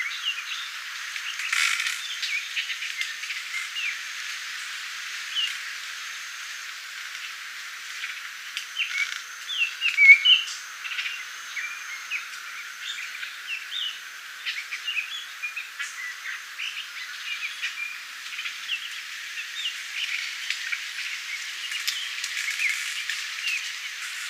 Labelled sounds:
Baltimore Oriole (Icterus galbula)